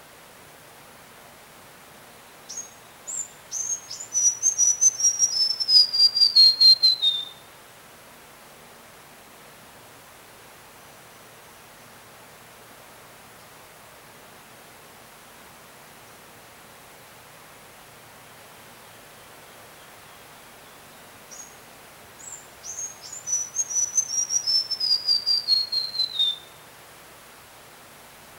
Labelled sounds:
White-rimmed Warbler (Myiothlypis leucoblephara)
- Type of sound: song